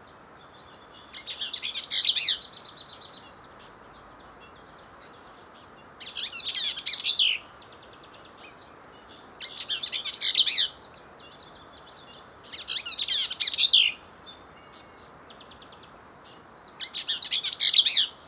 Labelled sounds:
Bell's Vireo (Vireo bellii)
- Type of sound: song